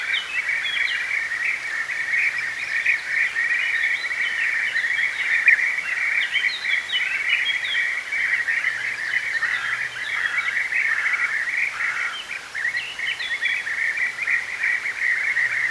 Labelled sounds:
European Bee-eater (Merops apiaster)
- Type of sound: song
- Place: Mičevec, Općina Velika Gorica, Zagreb County, Croatia
- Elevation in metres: 100
- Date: 2022-07-13 07:48